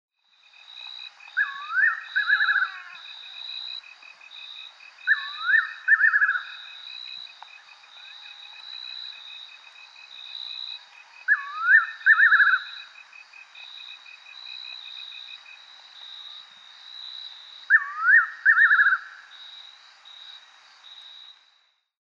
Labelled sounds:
Fiery-necked Nightjar (Caprimulgus pectoralis)
- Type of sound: song
- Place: Kasanka National Park, Northern Province, Zambia
- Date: 2016-09-21 18:30